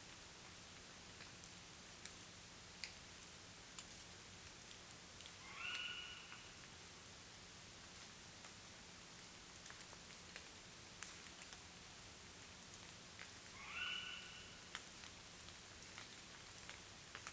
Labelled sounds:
Tawny Owl (Strix aluco)